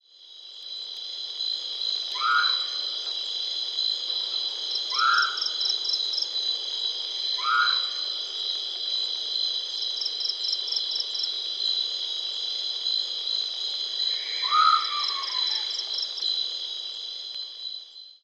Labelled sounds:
Blyth's Frogmouth (Batrachostomus affinis)
- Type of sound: dawn song, duet
- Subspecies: affinis
- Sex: female, male
- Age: adult
- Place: Lenggor Forest, Johor, Malaysia
- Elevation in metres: 60
- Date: 2023-08-04 06:00